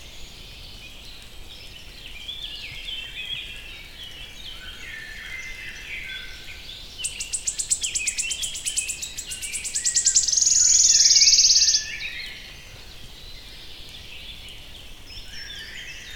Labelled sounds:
Wood Warbler (Phylloscopus sibilatrix)
- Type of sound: song